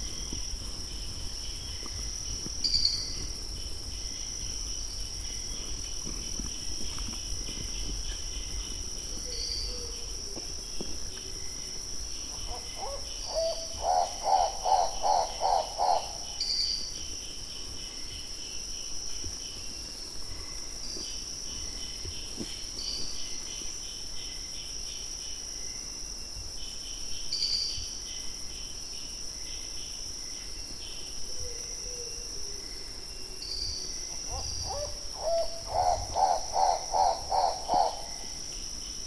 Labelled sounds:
Black-billed Turaco (Tauraco schuettii)